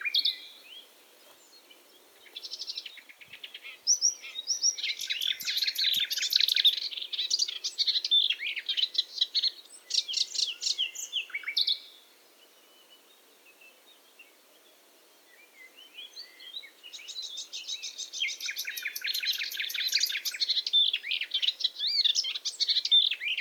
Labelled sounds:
Melodious Warbler (Hippolais polyglotta)
- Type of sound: song